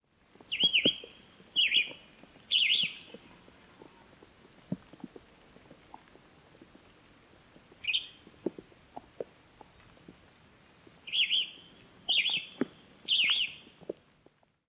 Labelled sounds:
Flame-colored Tanager (Piranga bidentata)
- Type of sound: song
- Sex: male
- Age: adult
- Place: UWC Costa Rica - San Isidro, Costa Rica
- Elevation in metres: 1600
- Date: 2023-07-08 12:30
- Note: bird was calling from the top of a cypress tree during a light rain (some dripping in the recording) longer, original .wav file is available